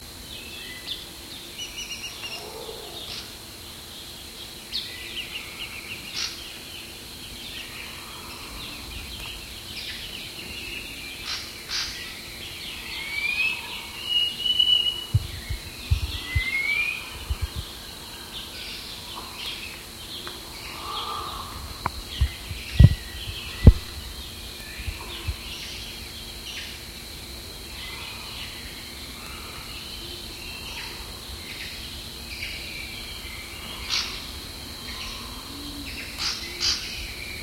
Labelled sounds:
Spectacled Monarch (Symposiachrus trivirgatus)
- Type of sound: call, song
- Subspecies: trivirgatus
- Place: Wulur, Damar Island, Southwest Maluku, Indonesia
- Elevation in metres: 240
- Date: 2001-09-02 09:00